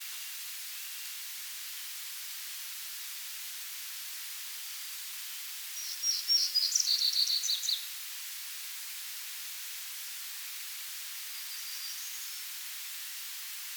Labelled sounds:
Townsend's Warbler (Setophaga townsendi)
- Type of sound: song
- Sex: male
- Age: adult
- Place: Bear Springs, Wasco County, Oregon, United States
- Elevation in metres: 950
- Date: 2020-06-11 11:53